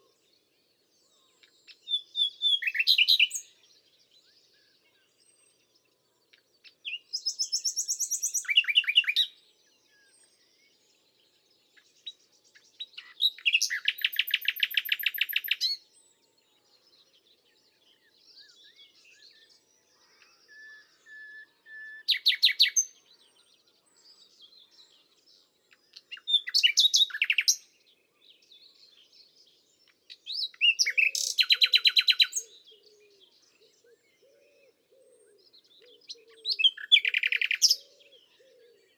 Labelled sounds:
Common Nightingale (Luscinia megarhynchos)
- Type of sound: song